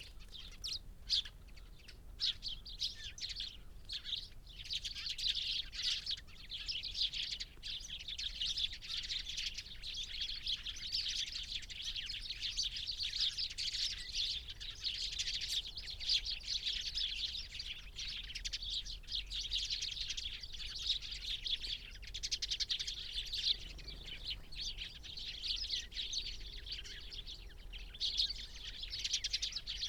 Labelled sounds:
Eurasian Tree Sparrow (Passer montanus)
- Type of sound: call